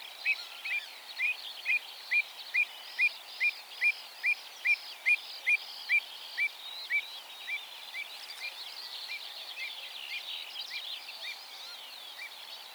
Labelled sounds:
Pied Avocet (Recurvirostra avosetta)
- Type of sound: alarm call